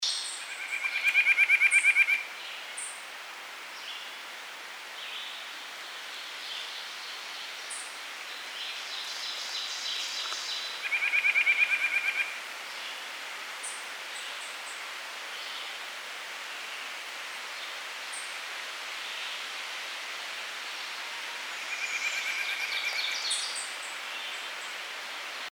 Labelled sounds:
White-breasted Nuthatch (Sitta carolinensis)
- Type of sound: song
- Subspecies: carolinensis
- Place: Middle Creek WMA, Lancaster Co., PA, United States
- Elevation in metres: 130
- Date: 2012-05-10 10:00
- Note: Response to playback from a bird about 8-10m up in hardwood forest near reservoir